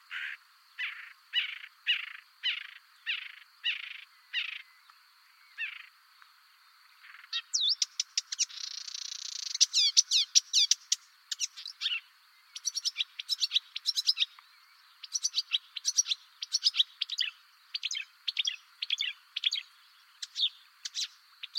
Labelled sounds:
Marsh Warbler (Acrocephalus palustris)
- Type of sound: song